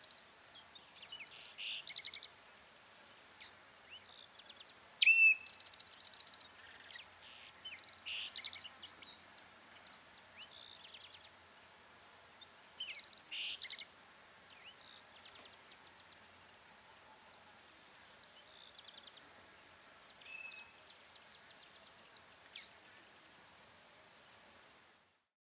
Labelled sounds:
Rufous-winged Sparrow (Peucaea carpalis)
- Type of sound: song